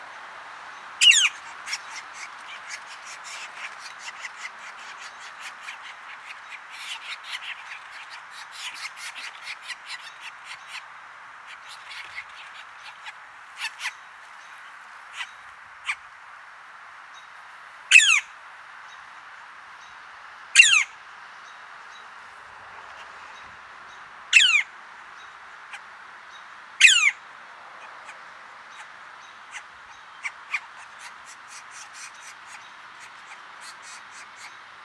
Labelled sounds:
Northern Flicker (Colaptes auratus)
- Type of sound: call, nestling calls
- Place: Fort Collins, Larimer County, Colorado, United States
- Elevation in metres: 1500
- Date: 2017-07-08 10:30